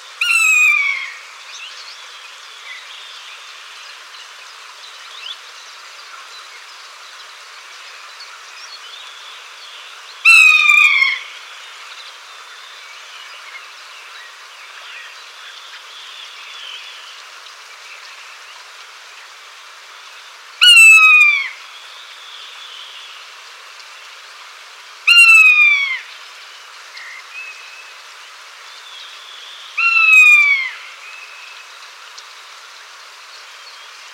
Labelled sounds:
Rough-legged Buzzard (Buteo lagopus)